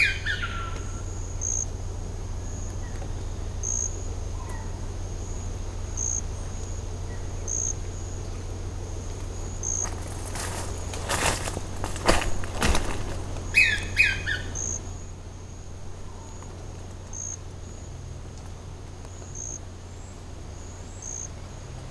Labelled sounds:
Brownish Twistwing (Cnipodectes subbrunneus)